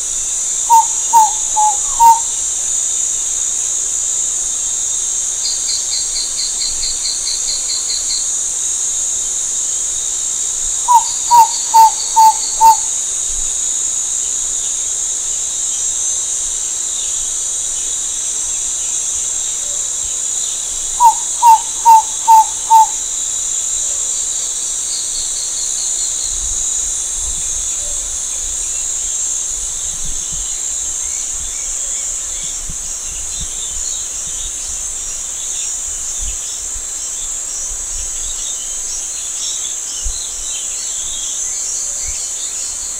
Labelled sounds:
Rainforest Scops Owl (Otus rutilus)
- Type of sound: call